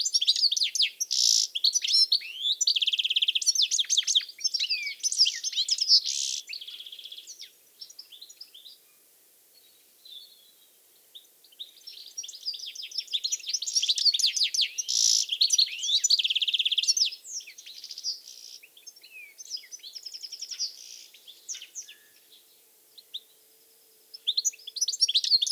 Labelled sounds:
European Goldfinch (Carduelis carduelis)
- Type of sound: song